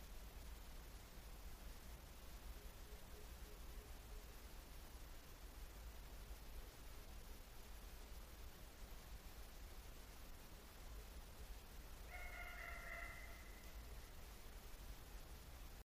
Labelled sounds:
Eurasian Eagle-Owl (Bubo bubo)